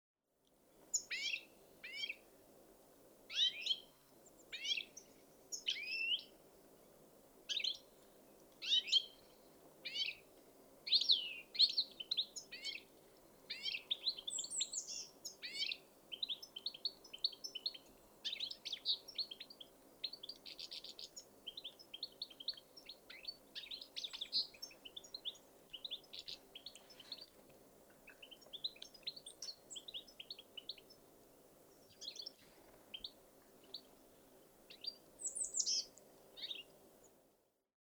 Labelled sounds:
European Goldfinch (Carduelis carduelis)
- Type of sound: call, song
- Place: Stange, Hedmark, Norway
- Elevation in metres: 150
- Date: 2018-03-14 13:50